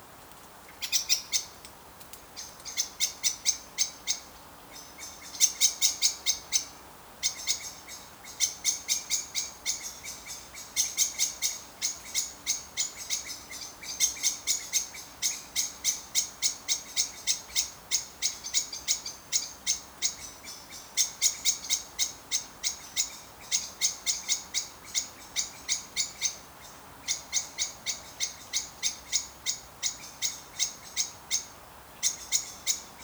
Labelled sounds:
Common Blackbird (Turdus merula)
- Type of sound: call
- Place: Aichtal, Stuttgart, Baden-Württemberg, Germany
- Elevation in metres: 380
- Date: 2023-11-02 06:45